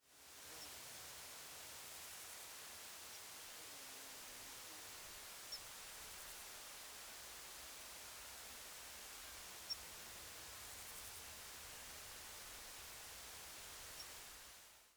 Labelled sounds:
Tree Pipit (Anthus trivialis)
- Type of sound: flight call
- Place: Trizac, Cantal, Auvergne-Rhône-Alpes, France
- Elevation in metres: 1300
- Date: 2017-08-28 15:00